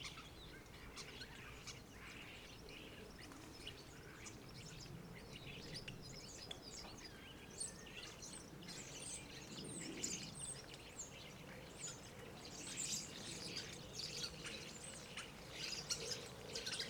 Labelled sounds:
Common Starling (Sturnus vulgaris)
- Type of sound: call